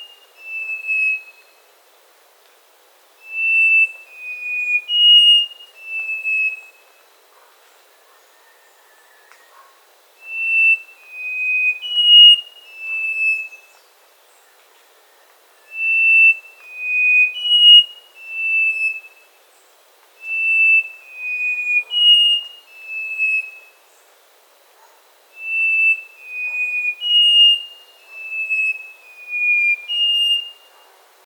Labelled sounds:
Chestnut-breasted Wren (Cyphorhinus thoracicus)
- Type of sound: song